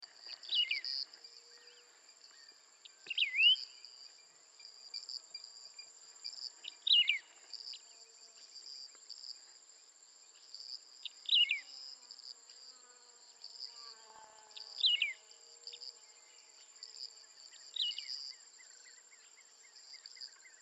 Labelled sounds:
Wedge-tailed Grass Finch (Emberizoides herbicola)
- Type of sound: song
- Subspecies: herbicola
- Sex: male
- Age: adult
- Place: Barba Azul Nature Reserve, Beni, Bolivia
- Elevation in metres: 150
- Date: 2021-11-14 07:36
- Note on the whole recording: singing from 4 m up on top of a small, isolated tree in the savannah